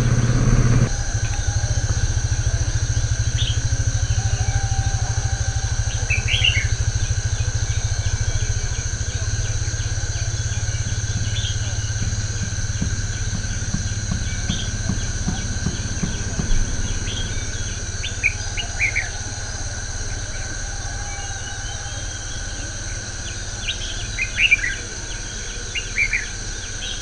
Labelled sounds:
Red-whiskered Bulbul (Pycnonotus jocosus)
- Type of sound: call